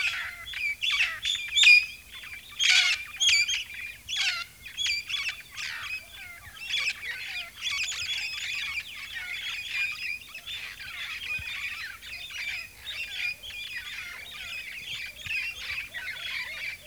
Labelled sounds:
Red-lored Amazon (Amazona autumnalis)
- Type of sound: call